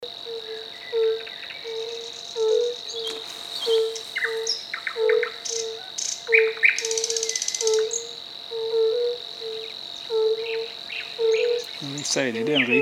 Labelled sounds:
Savi's Warbler (Locustella luscinioides)
- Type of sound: song
- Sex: male
- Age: adult
- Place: Glimminge mosse, Simrishamn Municipality, Skåne County, Sweden
- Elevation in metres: 30
- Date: 2023-06-05 22:20